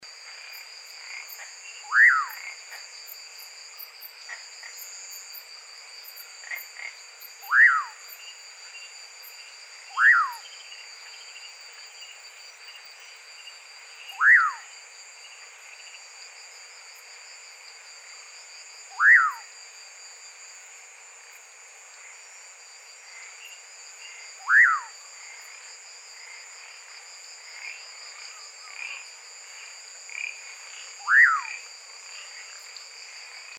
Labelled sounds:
Pauraque (Nyctidromus albicollis)
- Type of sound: song
- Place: Sinnamary, Cayenne, French Guiana
- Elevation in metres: 10
- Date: 2015-02-26 19:20